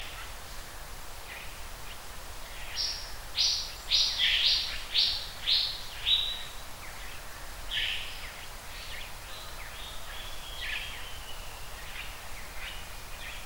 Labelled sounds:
Olivaceous Woodcreeper (Sittasomus griseicapillus)
- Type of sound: song
- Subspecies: sylviellus
- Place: Itatiaia National Park, Rio de Janeiro, Brazil
- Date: 2004-07-30 06:30
- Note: ID certainty 100%. (Archiv. tape 327 side B track 4 seq. A)